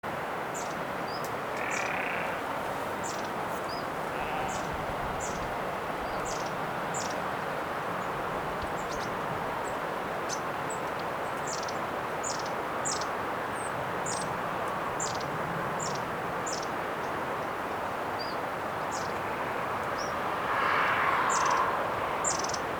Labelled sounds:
Long-tailed Tit (Aegithalos caudatus)
- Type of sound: call
- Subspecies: major
- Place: Elbrusskiy rayon, Kabardino-Balkarskaya Republits, Russian Federation
- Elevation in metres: 900
- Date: 2016-10-11 07:00